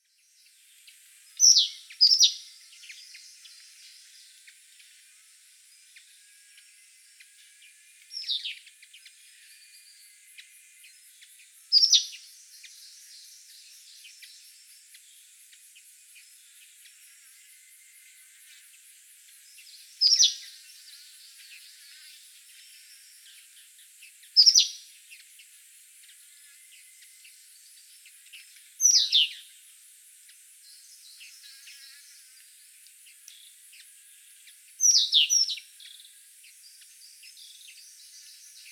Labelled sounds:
Whiskered Yuhina (Yuhina flavicollis)
- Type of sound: call
- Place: Upper Border Police Checkpoint, Doi Lang, Thailand
- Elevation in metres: 2000
- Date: 2016-03-05 08:30